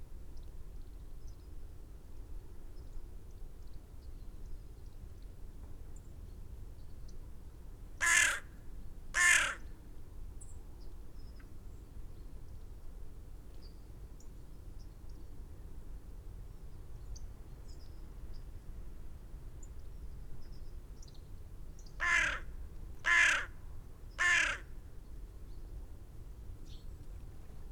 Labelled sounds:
Carrion Crow (Corvus corone)